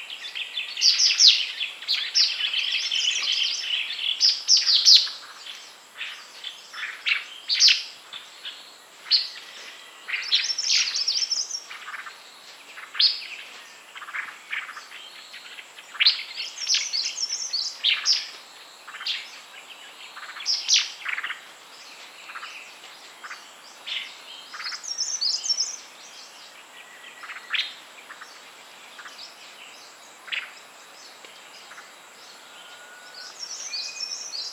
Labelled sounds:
White-browed Laughingthrush (Pterorhinus sannio)
- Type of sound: call